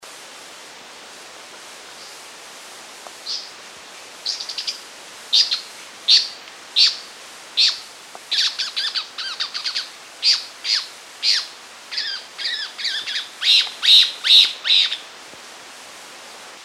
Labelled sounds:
Pale-browed Treehunter (Cichlocolaptes leucophrus)
- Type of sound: call, song
- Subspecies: holti
- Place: Reserva de Volta Velha, Itapoá, Santa Catarina, Brazil
- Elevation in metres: 30
- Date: 2000-07-16 12:20